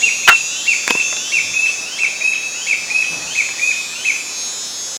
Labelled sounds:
Strong-billed Woodcreeper (Xiphocolaptes promeropirhynchus)
- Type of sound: song
- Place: Pousada Rio Trombetas, Brazil
- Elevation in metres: 80
- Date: 2018-05-08 07:30